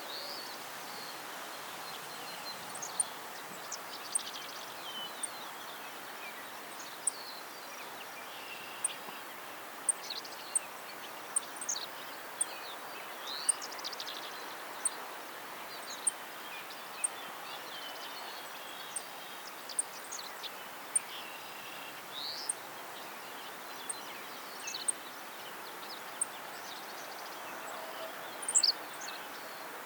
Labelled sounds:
Henslow's Sparrow (Centronyx henslowii)